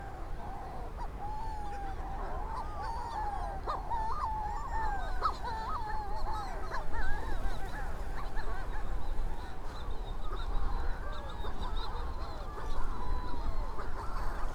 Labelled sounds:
Manx Shearwater (Puffinus puffinus)
- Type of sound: call, flight call
- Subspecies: puffinus
- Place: Marloes and St. Brides, Pembrokeshire, Wales, United Kingdom
- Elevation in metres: 20
- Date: 2016-05-17 23:48
- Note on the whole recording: Manx shearwater calls ... not filtered ... parabolic ... wind and rain